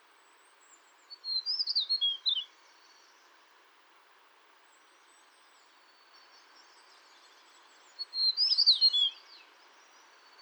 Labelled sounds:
Grey Bush Chat (Saxicola ferreus)
- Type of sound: song
- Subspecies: haringtoni
- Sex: male
- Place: Wuyi Shan, Jiangxi, China
- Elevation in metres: 950
- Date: 2002-05-12 00:00
- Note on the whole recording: Cultivation, scattered shrubs and conifers. Normalised, NR, 12dB HP at 1500Hz